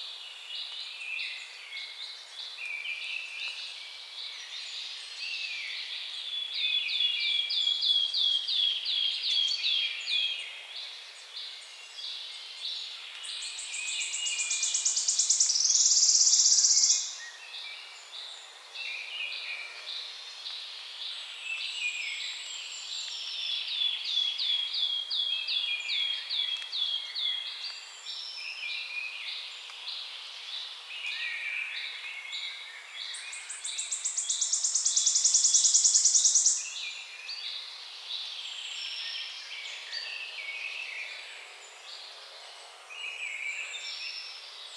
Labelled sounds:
Wood Warbler (Phylloscopus sibilatrix)
- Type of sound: song